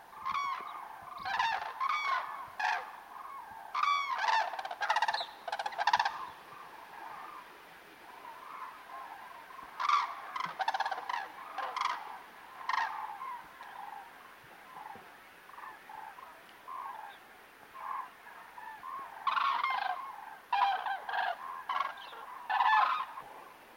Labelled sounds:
Common Crane (Grus grus)
- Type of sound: call, flight call
- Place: Arles, Bouches-du-Rhône, Provence-Alpes-Côte d'Azur, France
- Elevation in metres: 0
- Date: 2019-11-16 17:30